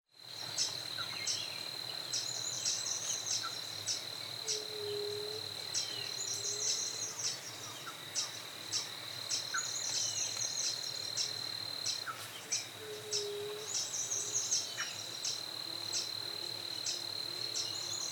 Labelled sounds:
Rufous Sabrewing (Pampa rufa)
- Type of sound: song
- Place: Parque Ecologico: Volcan San Pedro, Guatemala
- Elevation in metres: 1800
- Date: 2008-10-04